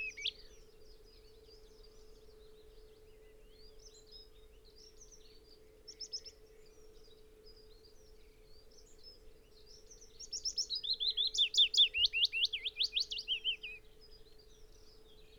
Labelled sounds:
Willow Warbler (Phylloscopus trochilus)
- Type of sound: song